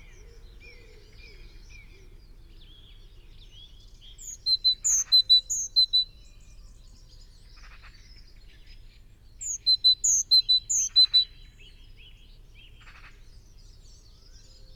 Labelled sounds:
Great Tit (Parus major)
- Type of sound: song